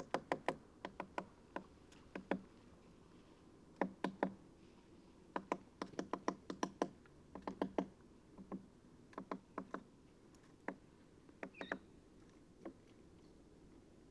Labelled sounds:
Great Spotted Woodpecker (Dendrocopos major)